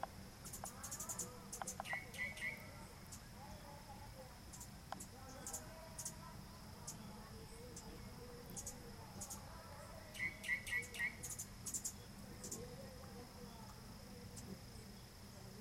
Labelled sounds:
Cuban Emerald (Riccordia ricordii)
- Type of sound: call
- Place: Bermejas, E of Playa Giron, Cienfuegos, Cuba
- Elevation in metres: 4
- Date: 2010-12-10 08:35
- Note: call of male feeding